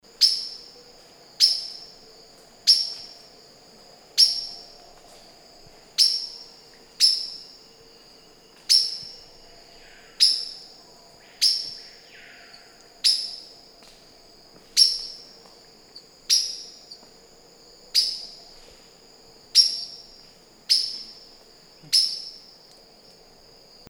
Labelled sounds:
Plain-brown Woodcreeper (Dendrocincla fuliginosa)
- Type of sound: canto
- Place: Trilha Mata da Lagoa - Carajás, Parauapebas-PA, Pará, Brazil
- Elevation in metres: 680
- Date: 2017-04-05 16:15